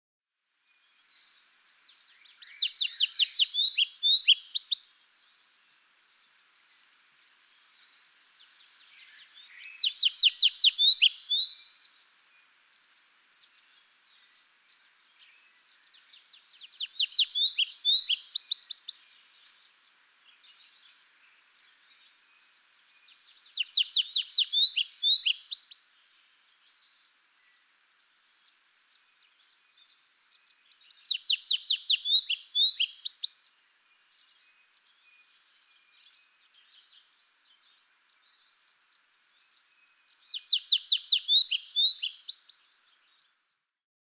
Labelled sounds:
Striped Pipit (Anthus lineiventris)